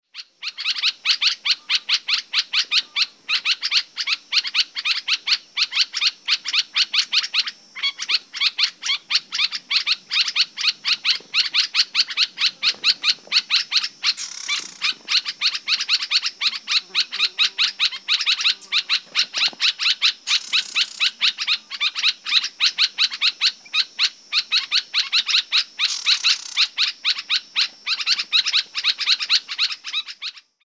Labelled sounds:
Dark-capped Bulbul (Pycnonotus tricolor)
- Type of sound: alarm call
- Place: Bushwillow Estate, Vaalkop Dam Nature Reserve, near Beestekraal, North West, South Africa
- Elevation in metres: 1000
- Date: 2015-12-29 06:30